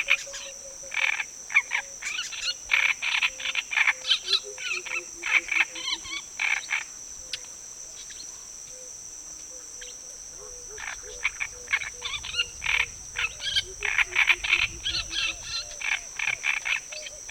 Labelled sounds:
Great Reed Warbler (Acrocephalus arundinaceus)
- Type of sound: song